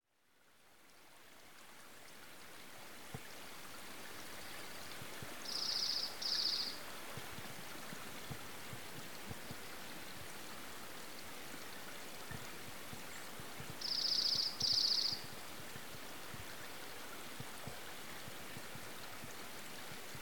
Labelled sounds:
Dark-eyed Junco (Junco hyemalis)
- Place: Dromore Trails Middle Loop, Canada
- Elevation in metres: 20
- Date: 2021-05-14 08:49